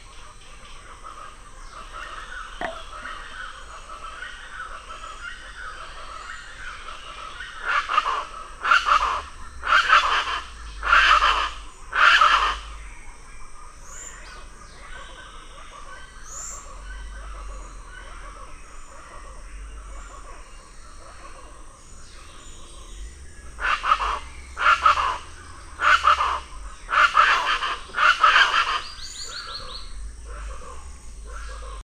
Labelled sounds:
Plain Chachalaca (Ortalis vetula)
- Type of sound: call